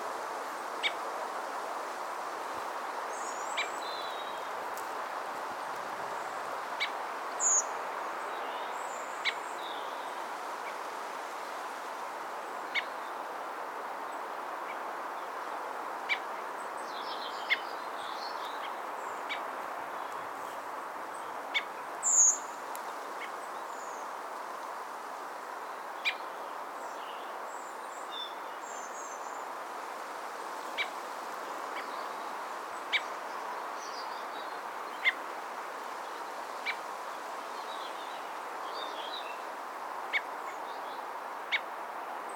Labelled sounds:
Redwing (Turdus iliacus)
- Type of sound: call